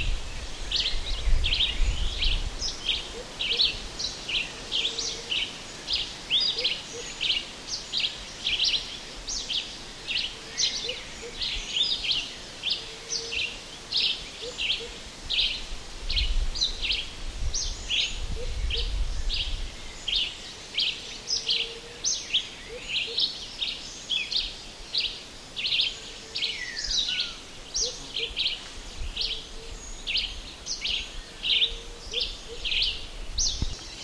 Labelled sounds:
Yellow-green Vireo (Vireo flavoviridis)
- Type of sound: song